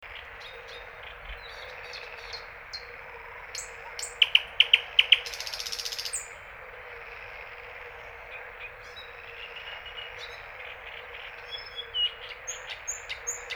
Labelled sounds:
Thrush Nightingale (Luscinia luscinia)
- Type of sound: song
- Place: Gmina Narewka (near Michnówka), Hajnówka County, Podlaskie Voivodeship, Poland
- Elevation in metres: 150
- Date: 2007-06-06 23:30